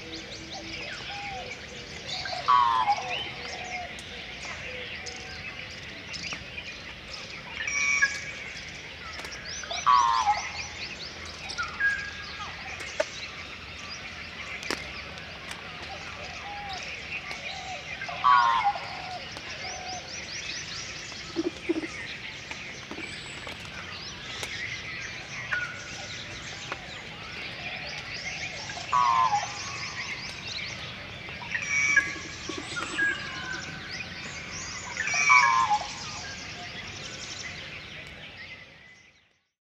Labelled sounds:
Rufous Treepie (Dendrocitta vagabunda)
- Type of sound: song